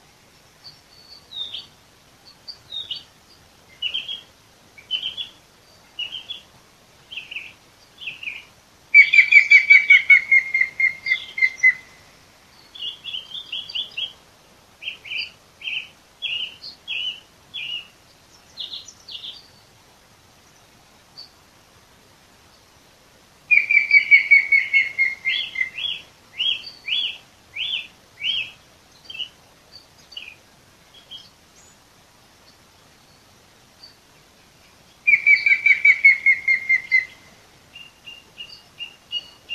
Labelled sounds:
Grey-headed Woodpecker (Picus canus)
- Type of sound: song